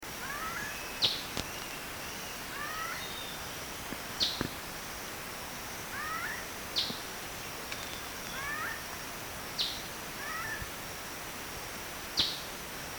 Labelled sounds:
Variable Antshrike (Thamnophilus caerulescens)
- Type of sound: call
- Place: Argentina Misiones; Parque Nacional Iguazu, Argentina
- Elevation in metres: 190